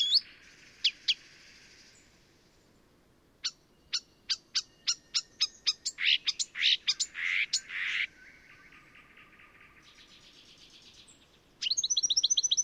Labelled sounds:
Marsh Warbler (Acrocephalus palustris)
- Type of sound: Song